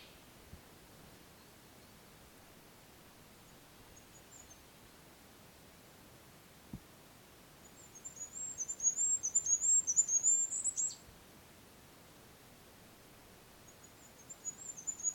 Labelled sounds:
Goldcrest (Regulus regulus)
- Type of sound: song